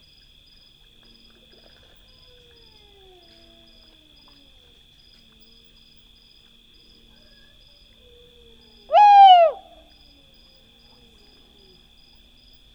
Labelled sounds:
Tawny Owl (Strix aluco)
- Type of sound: song